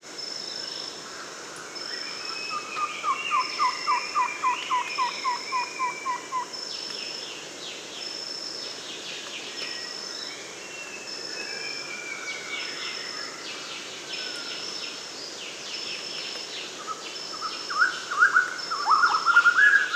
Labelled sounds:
Diard's Trogon (Harpactes diardii)
- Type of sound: song
- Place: Borneo Rainforest Lodge, Danum Valley, Sabah, Borneo, Malaysia
- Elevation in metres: 150
- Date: 2013-12-26 09:04